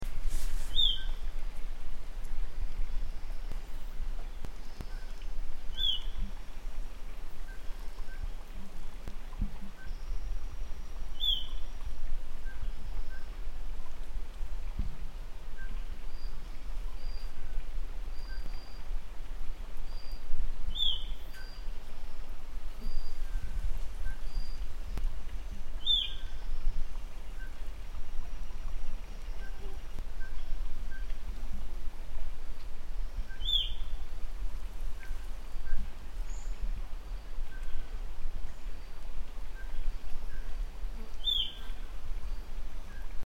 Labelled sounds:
Ochre-breasted Antpitta (Grallaricula flavirostris)
- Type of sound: call
- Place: Fortuna, Chiriqui Province, Panama
- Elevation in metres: 1000
- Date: 2010-10-26 9:00
- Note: A pair responding to playback